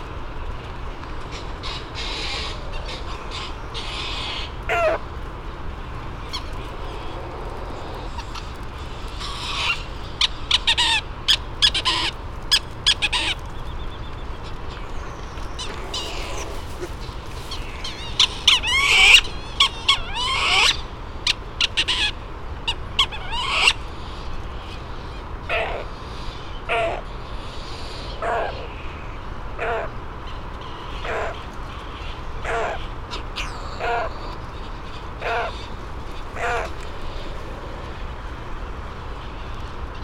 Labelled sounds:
Bonin Petrel (Pterodroma hypoleuca)